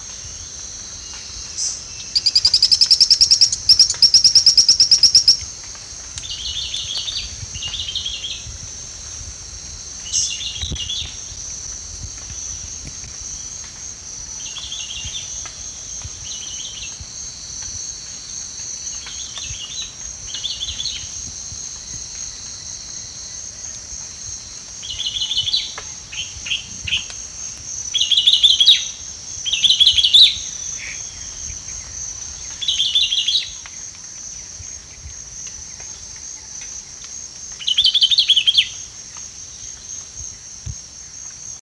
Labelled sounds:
White-breasted Wood Wren (Henicorhina leucosticta)
- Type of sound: call, song
- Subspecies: hauxwelli
- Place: Orellana: 'Maxus' road km 37 (27 km SSE Pompeya), Ecuador
- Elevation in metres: 250
- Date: 1994-07-18